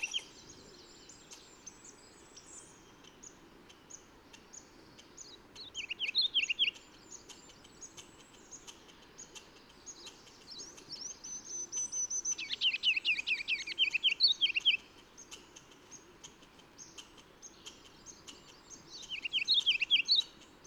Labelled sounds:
Ruby-crowned Kinglet (Corthylio calendula)
- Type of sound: song